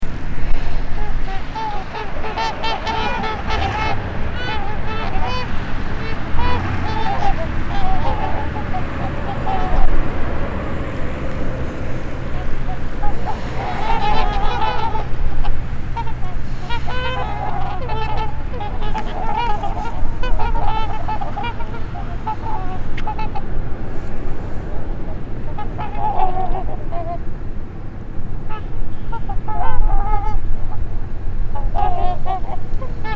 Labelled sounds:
Trumpeter Swan (Cygnus buccinator)
- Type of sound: call
- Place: Patricia Bay, North Saanich, Vancouver Island, BC, Canada
- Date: 2013-03-02 11:27